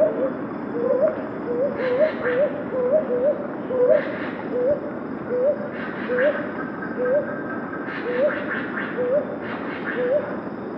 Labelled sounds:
Brown Hawk-Owl (Ninox scutulata)
- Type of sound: song